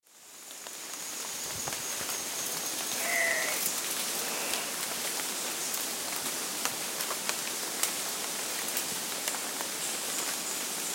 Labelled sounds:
Andean Cock-of-the-rock (Rupicola peruvianus)
- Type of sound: call
- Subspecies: aequatorialis
- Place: Gualaquiza, Morona Santiago, Ecuador
- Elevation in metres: 1600
- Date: 2014-04-15 17:30